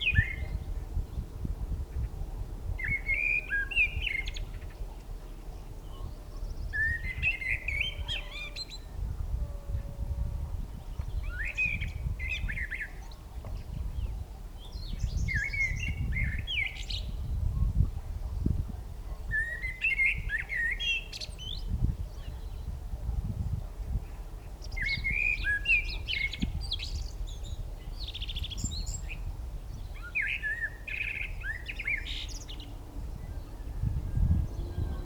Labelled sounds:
Common Blackbird (Turdus merula)
- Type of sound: song